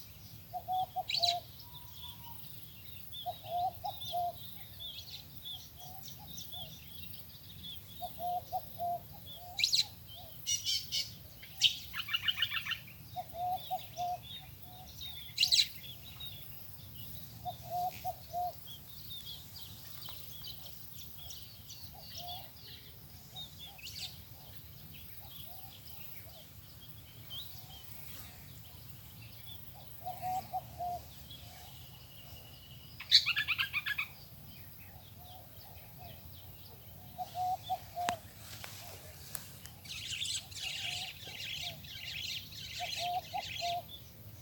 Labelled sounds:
White-bellied Cuckooshrike (Coracina papuensis)
- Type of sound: song
- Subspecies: hypoleuca
- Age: adult
- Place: Leanyer, City of Darwin, Northern Territory, Australia
- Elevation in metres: 10
- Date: 2022-04-09 18:10
- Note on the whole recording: vocalisations from a small flock of birds busily interacting and chasing one another; silent for around 30 secsonds